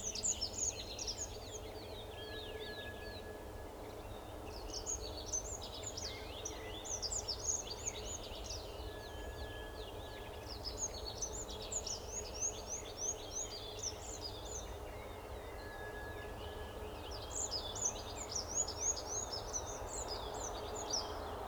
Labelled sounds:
Olive-backed Pipit (Anthus hodgsoni)
- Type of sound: song